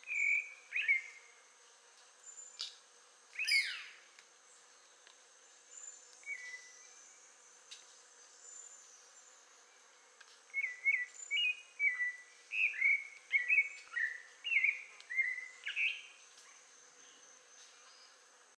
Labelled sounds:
Hauxwell's Thrush (Turdus hauxwelli)